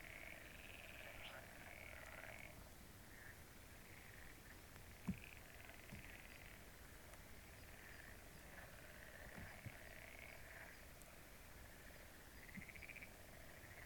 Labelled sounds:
Spotted Crake (Porzana porzana)
- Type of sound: song